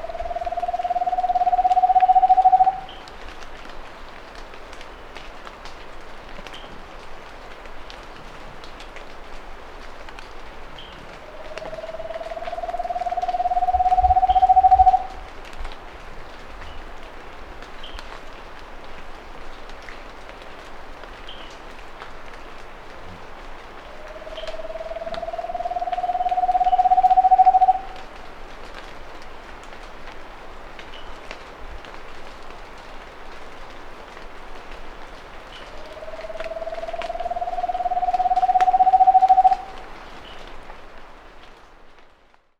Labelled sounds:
Undulated Antpitta (Grallaria squamigera)
- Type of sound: song